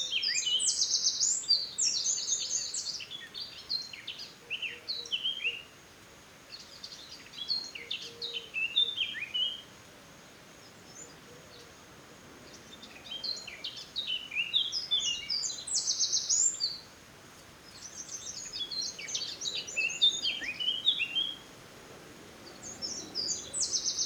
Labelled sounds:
Eurasian Wren (Troglodytes troglodytes)
- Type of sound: song